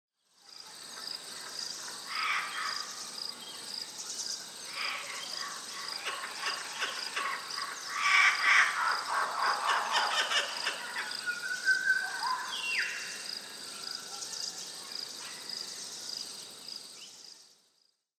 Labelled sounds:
Laughing Kookaburra (Dacelo novaeguineae)
- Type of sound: call
- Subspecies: novaeguineae
- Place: Koombooloomba, Tablelands Regional, Queensland, Australia
- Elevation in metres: 700
- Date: 2020-01-19 09:00